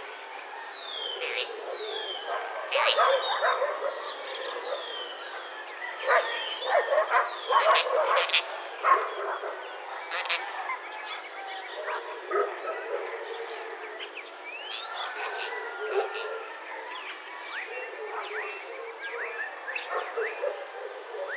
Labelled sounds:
Masked Tityra (Tityra semifasciata)